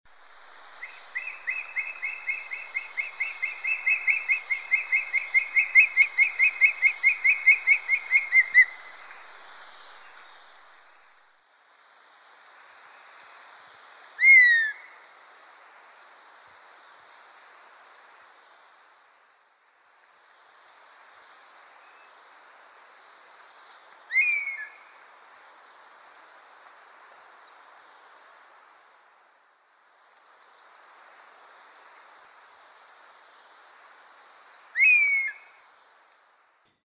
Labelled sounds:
Barred Hawk (Morphnarchus princeps)
- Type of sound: call, song
- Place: Pichincha: Mindo area, Ecuador
- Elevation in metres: 1400
- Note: Moore et al. 2013: Bird Sounds of Ecuador DVD Soaring pair. Intervals shortened